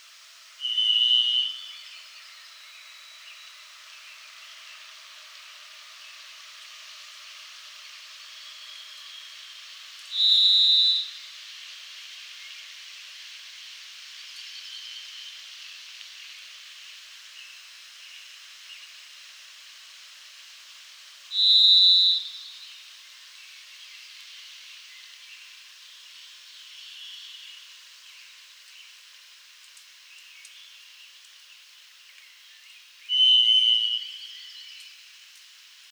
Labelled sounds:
Varied Thrush (Ixoreus naevius)
- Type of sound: song